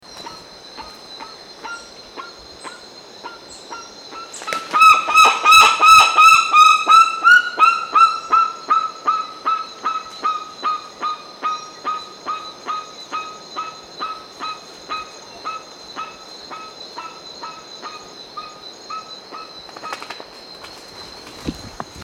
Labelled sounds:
Crested Guan (Penelope purpurascens)
- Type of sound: call
- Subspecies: aequatorialis
- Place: Arenal Observatory Lodge, Fortuna, Costa Rica
- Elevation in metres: 750
- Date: 2019-07-16 08:00